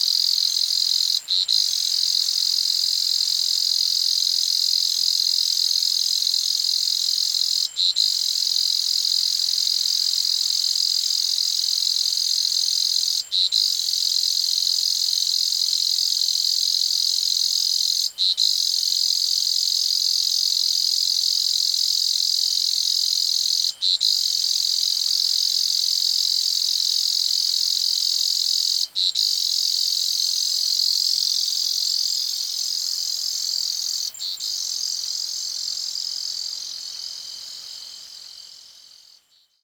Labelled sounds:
Hexacentrus fuscipes
- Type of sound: calling song